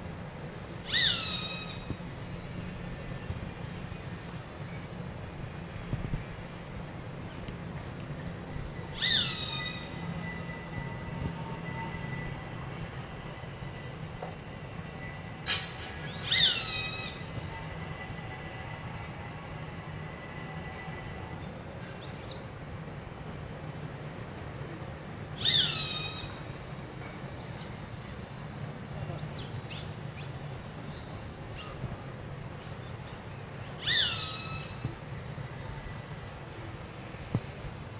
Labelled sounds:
Roadside Hawk (Rupornis magnirostris)
- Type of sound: call